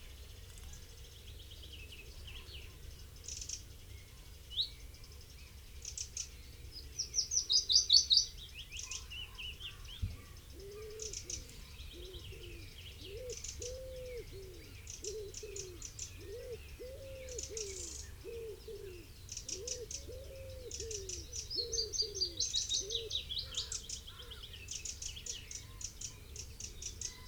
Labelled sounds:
Willow Warbler (Phylloscopus trochilus)